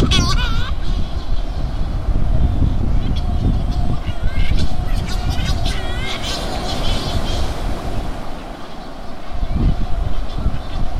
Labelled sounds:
Cory's Shearwater (Calonectris borealis)